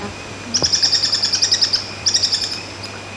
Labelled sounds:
Swallow-winged Puffbird (Chelidoptera tenebrosa)
- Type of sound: call
- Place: Peru Cocha Cashu Biological Station, Manu National Park, Peru
- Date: 2001-10-02